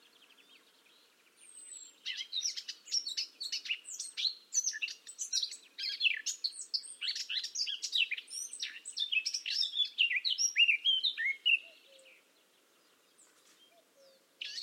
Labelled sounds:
Eurasian Blackcap (Sylvia atricapilla)
- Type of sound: song
- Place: Verona (near La Costa), Verona, Veneto, Italy
- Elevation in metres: 340
- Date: 2015-04-25 07:00